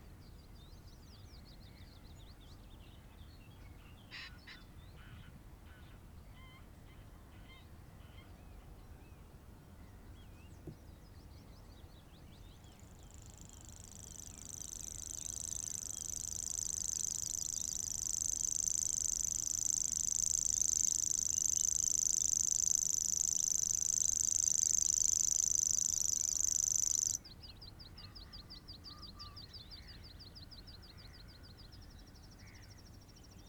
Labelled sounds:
Common Grasshopper Warbler (Locustella naevia)
- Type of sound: song